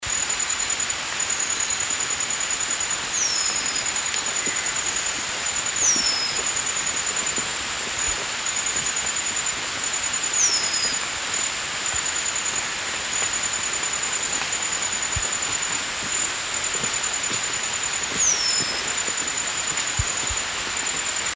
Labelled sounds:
White-whiskered Puffbird (Malacoptila panamensis)
- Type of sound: song
- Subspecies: poliopis
- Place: Esmeraldas: Canandé, Ecuador
- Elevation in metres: 400
- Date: 2007-03-24 09:05
- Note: O. Jahn id. Humid forest